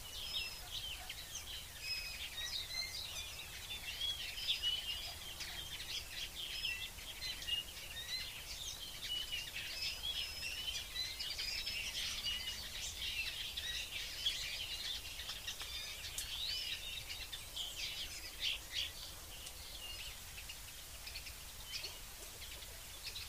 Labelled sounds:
Common Linnet (Linaria cannabina)